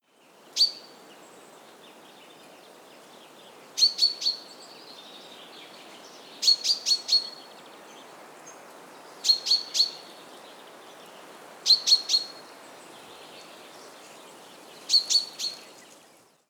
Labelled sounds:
Common Chaffinch (Fringilla coelebs)
- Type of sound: call
- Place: Sainte-Colombe-sur-Guette, Aude, Occitanie, France
- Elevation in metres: 1300
- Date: 2021-02-21 08:10